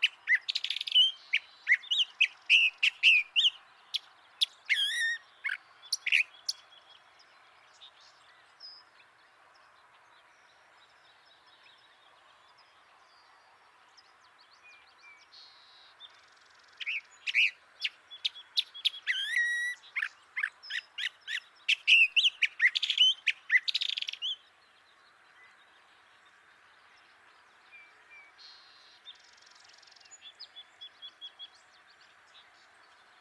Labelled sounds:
California Thrasher (Toxostoma redivivum)
- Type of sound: song